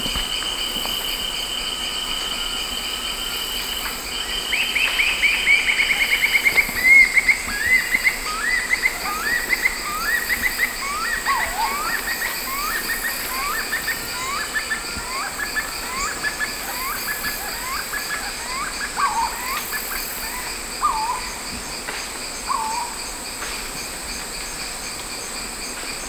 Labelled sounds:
Brown-banded Puffbird (Notharchus ordii)
- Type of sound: song
- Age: adult
- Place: East Manuripi, Departamento de Pando, Bolivia
- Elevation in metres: 200
- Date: 2022-12-19 16:04